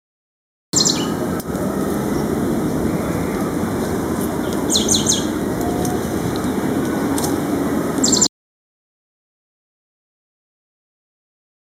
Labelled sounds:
Rusty Sparrow (Aimophila rufescens)
- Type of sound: call, song
- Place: Morelia, Morelia, Michoacán, Mexico
- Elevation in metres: 1900
- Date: 2017-05-17 09:00
- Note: Pine Forest